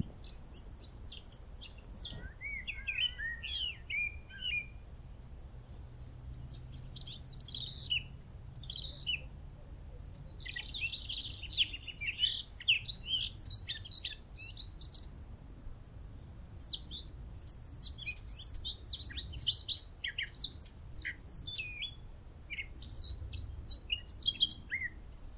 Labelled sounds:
Garden Warbler (Sylvia borin)
- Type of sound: song